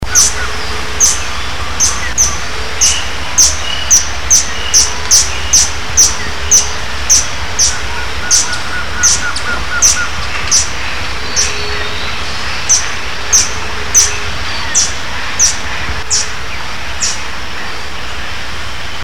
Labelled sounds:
Blue-tailed Hummingbird (Saucerottia cyanura)
- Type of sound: song
- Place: Cerro Guanacaure, Dept. of Choluteca, Honduras
- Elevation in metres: 500
- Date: 2008-03-14
- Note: This species was very common in the area at time of recording. Dozens were seen feeding on blooming Ingas. Excellent photographs taken as well